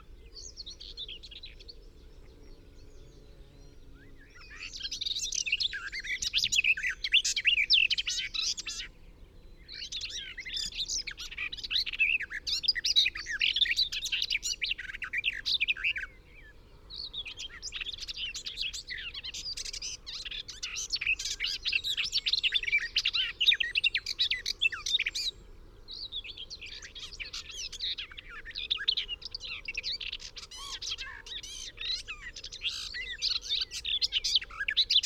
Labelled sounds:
Garden Warbler (Sylvia borin)
- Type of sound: song
- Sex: male
- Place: Ryedale District (near Helperthorpe), North Yorkshire, England, United Kingdom
- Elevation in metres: 80
- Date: 2010-05-22 05:56